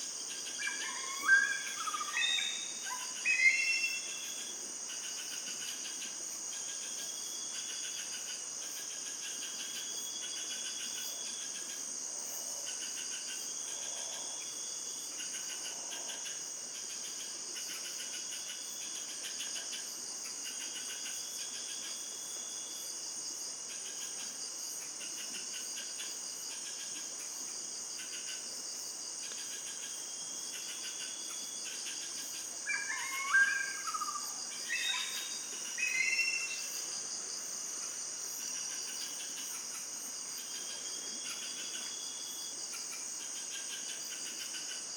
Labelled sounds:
Dusky Megapode (Megapodius freycinet)
- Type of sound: song